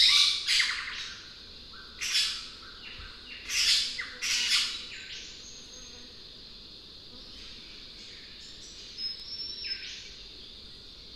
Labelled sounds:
Tooth-billed Bowerbird (Scenopoeetes dentirostris)
- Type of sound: song